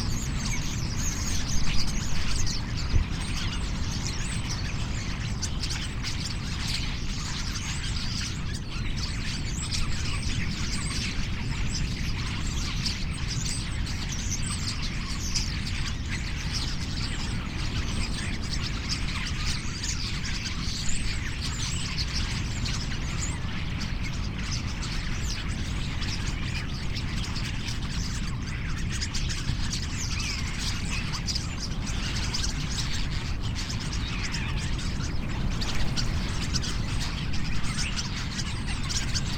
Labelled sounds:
Common Starling (Sturnus vulgaris)